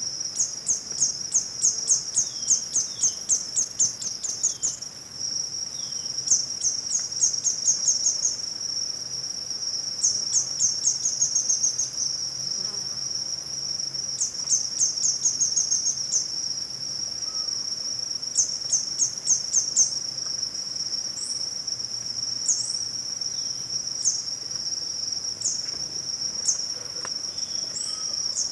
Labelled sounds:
Ornate Stipplethroat (Epinecrophylla ornata)
- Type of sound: song